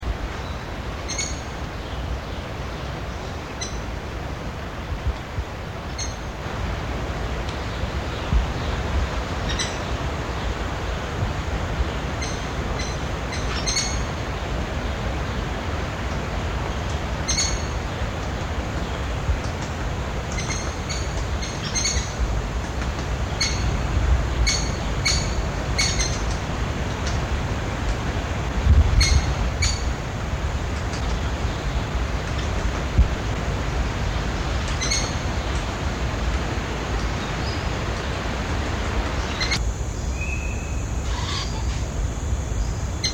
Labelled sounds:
Maroon Woodpecker (Blythipicus rubiginosus)
- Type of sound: call, song
- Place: Borneo Rainforest Lodge, Danum Valley, Sabah, Borneo, Malaysia
- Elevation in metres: 150
- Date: 1996-12-24 09:30